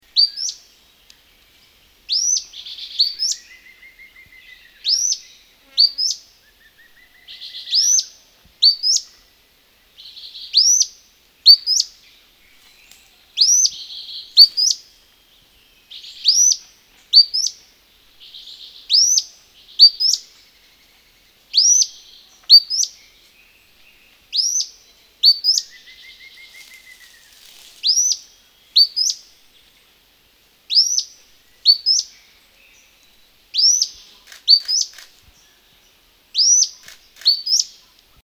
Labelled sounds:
Grey-bellied Spinetail (Synallaxis cinerascens)
- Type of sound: song
- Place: Itatiaia National Park, hotel Donati, Brazil
- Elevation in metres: 950
- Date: 2018-09-09 10:09